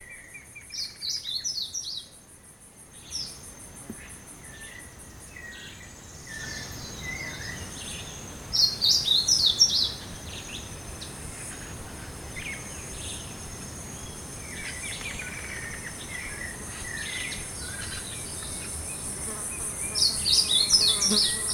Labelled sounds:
Blackish-blue Seedeater (Amaurospiza moesta)
- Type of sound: song
- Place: PP Urugua-i, Misiones, Argentina
- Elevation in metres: 320
- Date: 2018-11-29 18:00